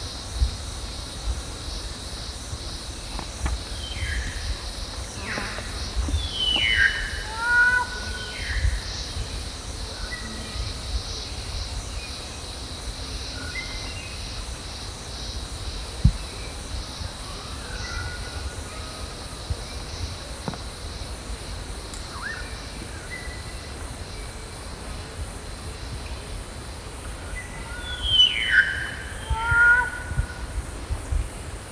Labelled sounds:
Long-tailed Myna (Mino kreffti)
- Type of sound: call